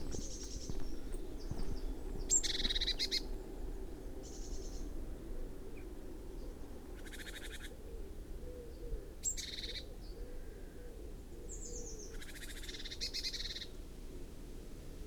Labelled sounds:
Great Tit (Parus major)
- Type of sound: call
- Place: Ryedale District (near Helperthorpe), North Yorkshire, England, United Kingdom
- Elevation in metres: 80
- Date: 2013-08-13 07:01